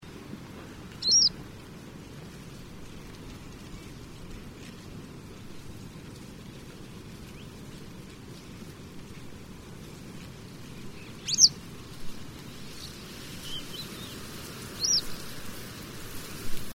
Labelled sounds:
Western Yellow Wagtail (Motacilla flava)
- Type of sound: flight call
- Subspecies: iberiae
- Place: Delta de l'Ebre, El Montsià, Catalunya, Spain
- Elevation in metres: 0
- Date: 2021-04-30 19:00